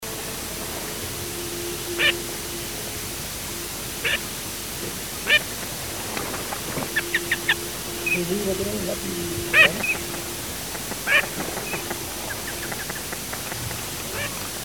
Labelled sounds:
Yellow-billed Teal (Anas flavirostris)
- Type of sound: call, flight call
- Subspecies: oxyptera
- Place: Jujuy: Lagunillas del Farallón, Argentina
- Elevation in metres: 4200
- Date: 2019-02-06 11:30